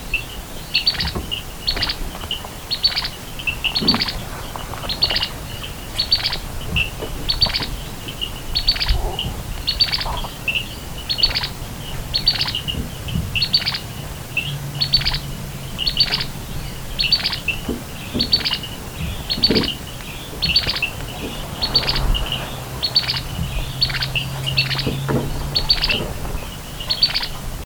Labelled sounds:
White-throated Tyrannulet (Mecocerculus leucophrys)
- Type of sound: dawn song